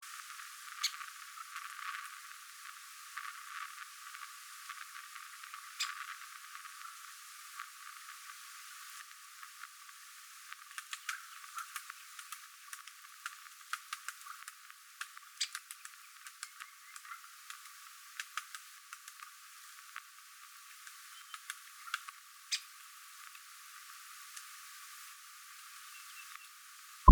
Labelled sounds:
White-winged Woodpecker (Dendrocopos leucopterus)
- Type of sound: call
- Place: Shieli District, Kyzylorda Province, Kazakhstan
- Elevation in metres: 140
- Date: 2014-05-15 18:30